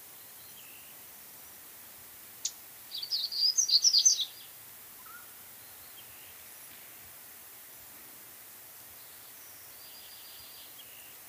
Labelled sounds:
Black-throated Grey Warbler (Setophaga nigrescens)